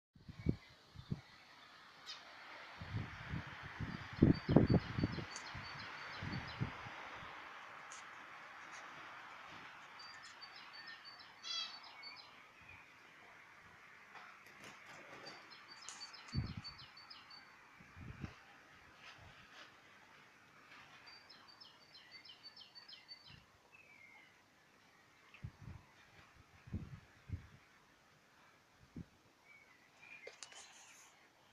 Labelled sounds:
Great Tit (Parus major)
- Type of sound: song
- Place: Saint-Quay-Portrieux, Côtes-d'Armor, Bretagne, France
- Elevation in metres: 40
- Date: 2016-03-26 12:30